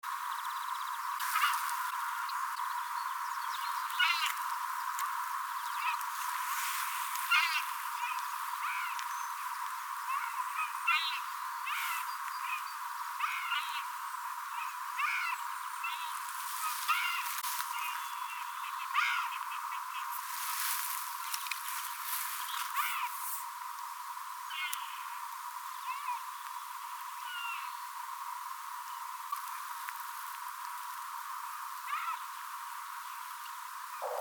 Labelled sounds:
Lesser Black-backed Gull (Larus fuscus)
- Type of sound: flight call
- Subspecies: heuglini
- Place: Cheboksary, gorod Cheboksary, Chuvashia, Russian Federation
- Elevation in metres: 150
- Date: 2014-03-27 09:30